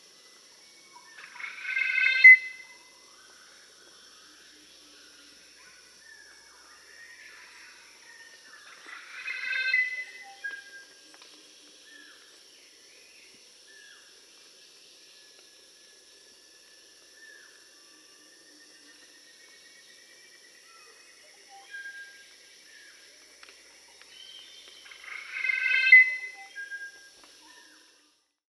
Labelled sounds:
Malayan Black Magpie (Platysmurus leucopterus)
- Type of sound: call